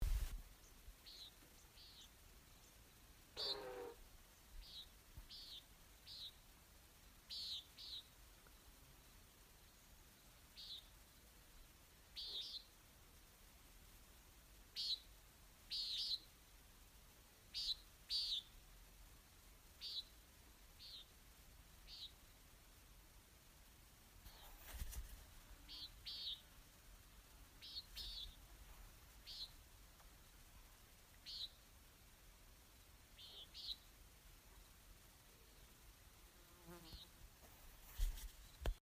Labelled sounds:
Common Nighthawk (Chordeiles minor)
- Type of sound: call, flight call
- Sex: male
- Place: Pinenut Mountains, Douglas County, Nevada, United States
- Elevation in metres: 1600
- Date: 2016-06-25 20:00
- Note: 4 or 5 flying over maybe 60-70ft above me, over a small riparian corridor surrounded by over-grazed open range and sagebrush. Amplified and high pass filter with Audacity